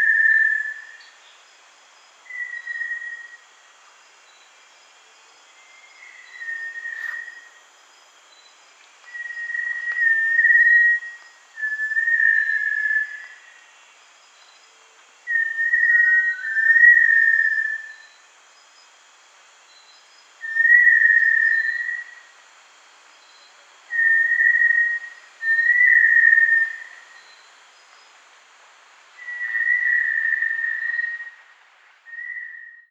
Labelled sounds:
Little Tinamou (Crypturellus soui)